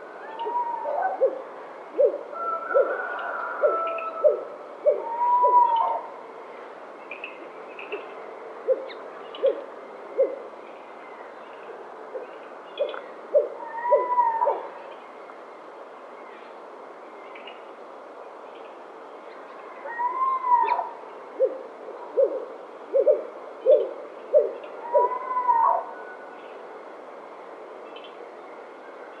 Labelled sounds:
Mottled Owl (Strix virgata)